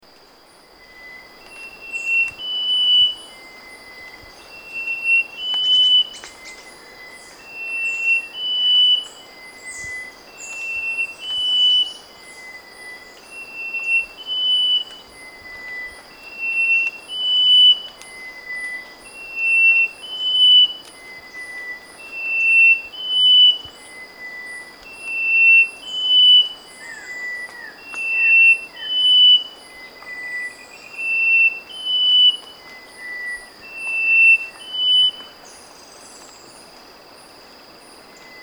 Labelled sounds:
Chestnut-breasted Wren (Cyphorhinus thoracicus)
- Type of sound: song
- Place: RNA Las Tangaras, Choco, Colombia
- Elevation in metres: 750
- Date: 2016-07-19 09:00